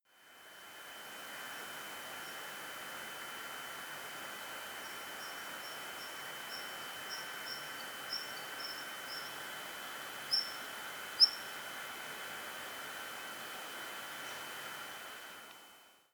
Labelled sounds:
Black Redstart (Phoenicurus ochruros)
- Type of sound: nocturnal flight call
- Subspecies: gibraltariensis
- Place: Hoboken, Antwerpen, Vlaanderen, Belgium
- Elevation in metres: 10
- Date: 2020-04-12 01:00